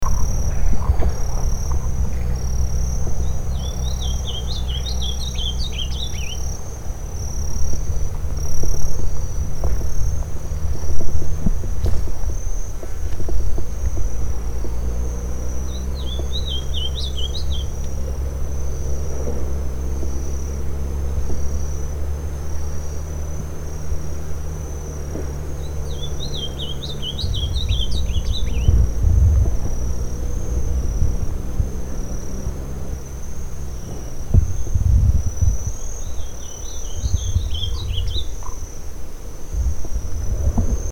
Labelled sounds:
Ultramarine Grosbeak (Cyanoloxia brissonii)
- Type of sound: song
- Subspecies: sterea
- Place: Forestal Belga (Cruce Caballero), San Pedro, Misiones, Argentina
- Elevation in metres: 420
- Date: 2019-10-10 10:00
- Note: BLL512-50 "AVES ARGENTINAS/AOP Inventario Fauna"